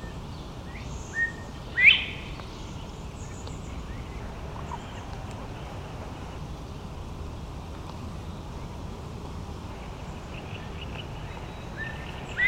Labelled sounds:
Northern Bobwhite (Colinus virginianus)
- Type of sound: song